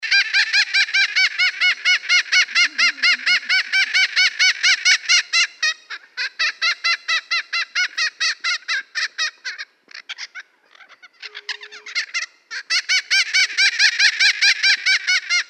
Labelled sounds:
Thick-billed Parrot (Rhynchopsitta pachyrhyncha)
- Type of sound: call
- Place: Cerro Cinco Millas, near Madera, Chihuahua, Mexico
- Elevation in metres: 2600
- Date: 2013-08-10 10:57
- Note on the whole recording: calls of birds at a colony; perched pair at colony, with another pair in flight after 2:57 to 3:15; includes an audible recording of Mountain Trogon with White-tipped Dove in background; a couple of short intervals shortened because of voices